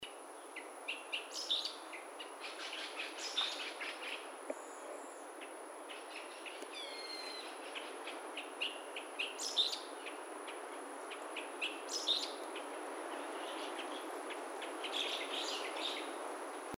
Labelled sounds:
Malagasy Bulbul (Hypsipetes madagascariensis)
- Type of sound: call, duet, song
- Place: Berenty Reserve, Toliara Prov., Madagascar
- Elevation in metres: 30
- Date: 2008-11-25 17:00
- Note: Typical daytime vocalizations, including the long 'mew' note